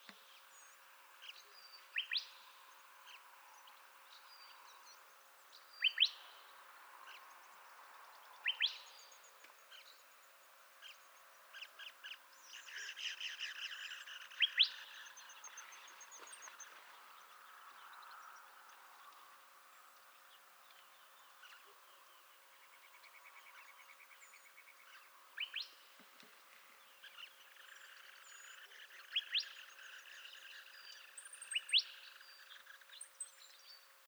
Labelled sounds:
Curve-billed Thrasher (Toxostoma curvirostre)
- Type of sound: call